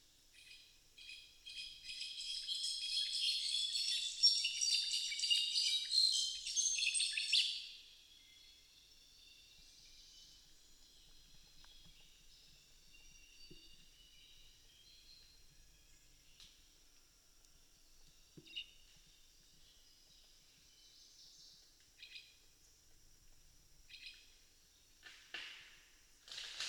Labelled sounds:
Brown-backed Solitaire (Myadestes occidentalis)
- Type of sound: song
- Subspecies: occidentalis
- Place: Concordia Municipality, Sinaloa, Mexico
- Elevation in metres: 2000
- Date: 2020-07-10 09:30